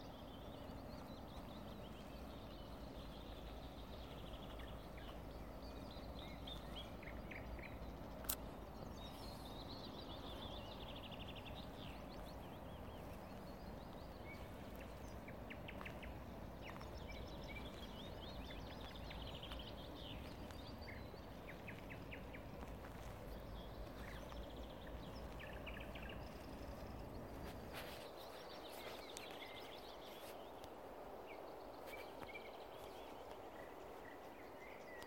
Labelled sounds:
Thrush Nightingale (Luscinia luscinia)